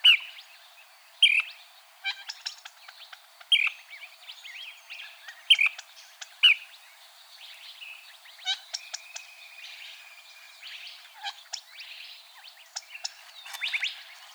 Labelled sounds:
Ash-throated Flycatcher (Myiarchus cinerascens)
- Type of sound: call